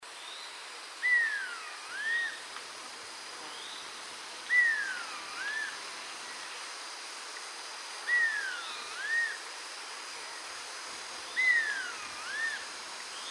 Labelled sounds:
Dusky-tailed Flatbill (Ramphotrigon fuscicauda)
- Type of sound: call
- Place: Parque Estadual Chandless, Santa Rosa do Purus, Acre, Brazil
- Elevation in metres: 250
- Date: 2008-08-07 12:10
- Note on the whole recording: DCB 630-1